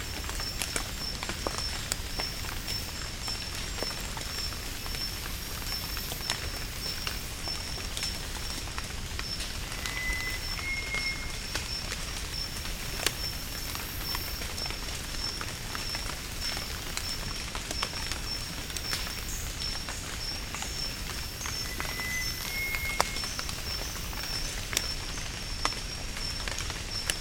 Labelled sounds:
Bornean Wren-Babbler (Ptilocichla leucogrammica)
- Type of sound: song